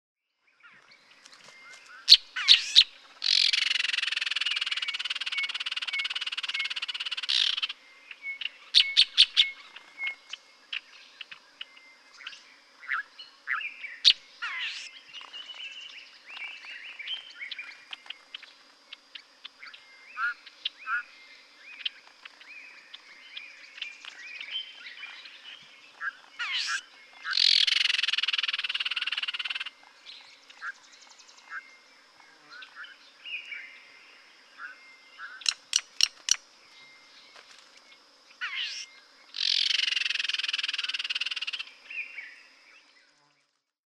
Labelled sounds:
Black-backed Puffback (Dryoscopus cubla)
- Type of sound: call
- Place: Kasanka National Park, Northern Province, Zambia
- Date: 2016-09-22 07:00